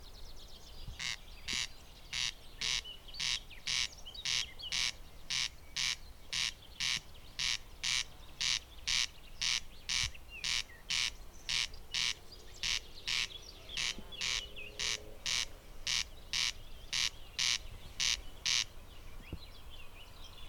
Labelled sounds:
Corn Crake (Crex crex)
- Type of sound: song
- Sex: male
- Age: adult
- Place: Arrondissement de Saint-Claude (near Bellefontaine), Jura, Bourgogne-Franche-Comté, France
- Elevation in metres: 1100
- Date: 2023-06-11 09:50